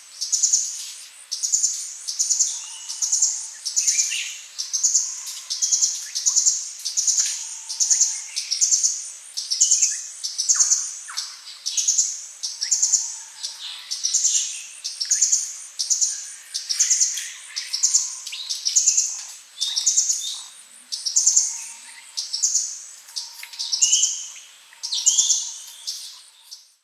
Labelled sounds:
Fire-breasted Flowerpecker (Dicaeum ignipectus)
- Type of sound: call